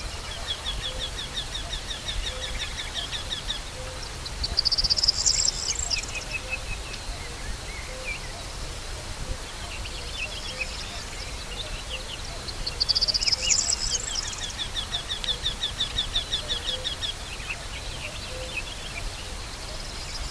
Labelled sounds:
Eurasian Wryneck (Jynx torquilla)
- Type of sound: song